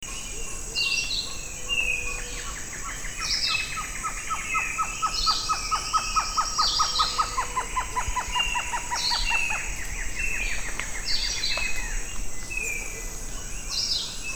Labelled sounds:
Baird's Trogon (Trogon bairdii)
- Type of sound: song
- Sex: male
- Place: Barrigones, Provincia de Puntarenas, Costa Rica
- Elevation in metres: 40
- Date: 2016-01-08 07:00